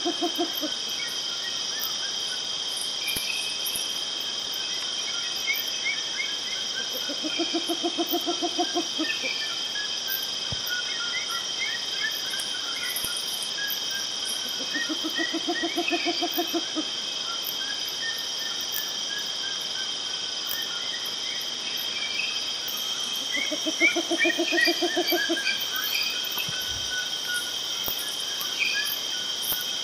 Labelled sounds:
Black-banded Owl (Strix huhula)